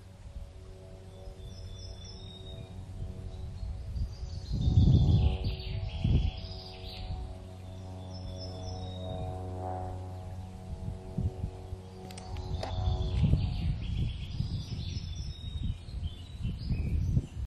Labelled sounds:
Ortolan Bunting (Emberiza hortulana)
- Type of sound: song